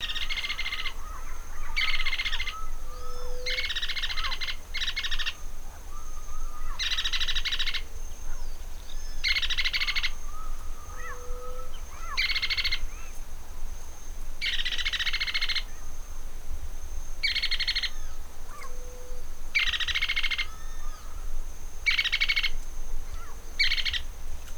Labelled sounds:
Rusty-backed Antwren (Formicivora rufa)
- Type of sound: alarm call
- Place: Estancia San Francisco, Bolivia
- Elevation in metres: 160
- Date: 2015-09-12 17:17
- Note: Three birds in cerrado-like open woodland, an adult male and two female-plumaged birds. Could not determine which of the three was vocalizing